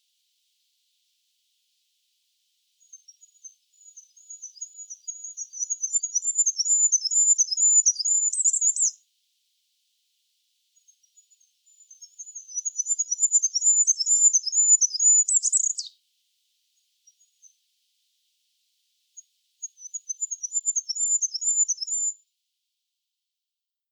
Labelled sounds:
Goldcrest (Regulus regulus)
- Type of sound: song